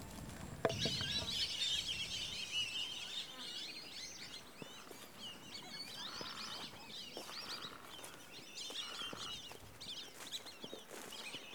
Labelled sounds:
Black-bellied Whistling Duck (Dendrocygna autumnalis)
- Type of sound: song
- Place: Laguna de Butare, Venezuela
- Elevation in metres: 10
- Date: 2022-12-30 15:00